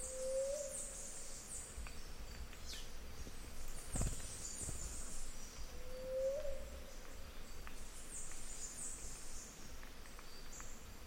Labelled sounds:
Azuero Dove (Leptotila battyi)
- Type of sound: song